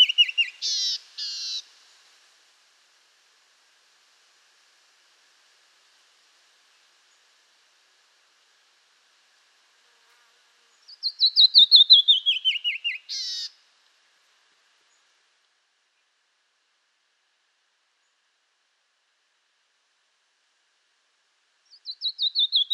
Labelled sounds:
Canyon Wren (Catherpes mexicanus)
- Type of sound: song